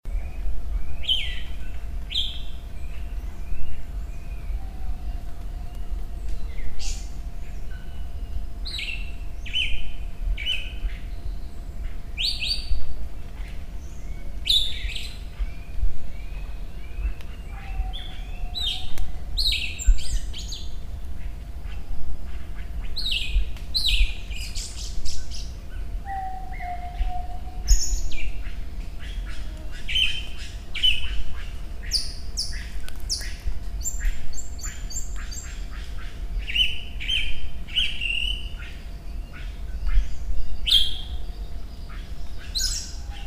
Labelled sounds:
Yellow-legged Thrush (Turdus flavipes)
- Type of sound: song
- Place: Miracatu, São Paulo, Brazil
- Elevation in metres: 60
- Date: 2009-08-30 07:00
- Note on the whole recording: Virtuoso performance inside forest from low branch